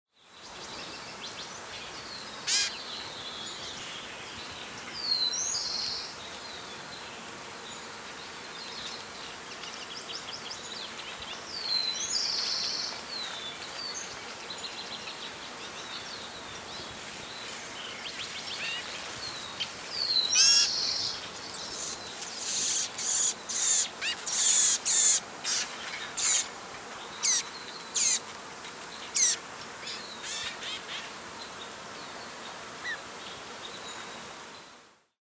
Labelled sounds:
Black-capped Gnatcatcher (Polioptila nigriceps)
- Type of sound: begging call, call
- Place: Florida Canyon, Pima, Arizona, United States
- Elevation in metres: 1400
- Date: 2015-05-04 09:35